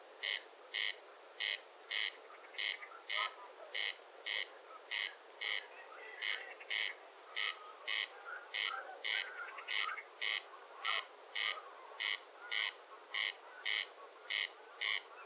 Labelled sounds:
Corn Crake (Crex crex)
- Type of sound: song
- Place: Hollandsche Rading, De Bilt, Utrecht, Netherlands
- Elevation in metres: 0
- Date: 2021-07-11 23:03